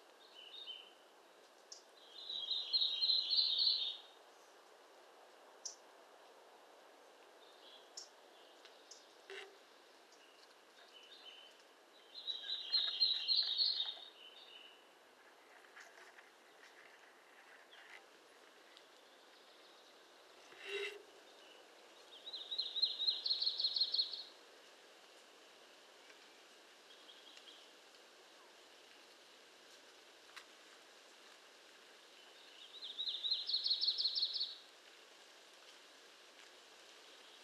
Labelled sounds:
Painted Whitestart (Myioborus pictus)
- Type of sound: song